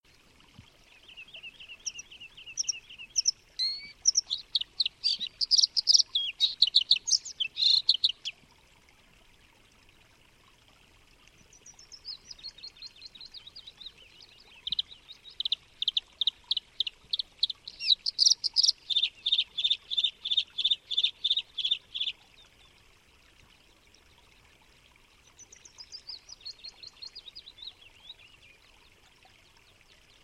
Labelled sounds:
Bluethroat (Luscinia svecica)
- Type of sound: song
- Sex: male
- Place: Flatruet, Härjedalen, Jämtlands län, Sweden
- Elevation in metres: 950
- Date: 2018-06-17 04:23
- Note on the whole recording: SNR 53dB(ISO/ITU) Obs på Artportalen